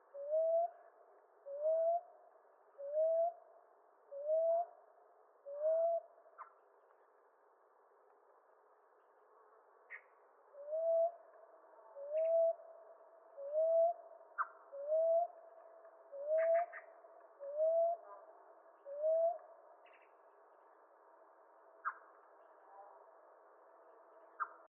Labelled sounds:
Common Ground Dove (Columbina passerina)
- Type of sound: song